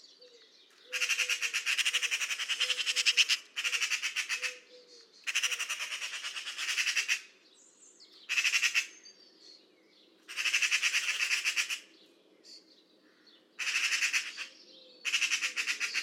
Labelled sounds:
Eurasian Magpie (Pica pica)
- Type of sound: alarm call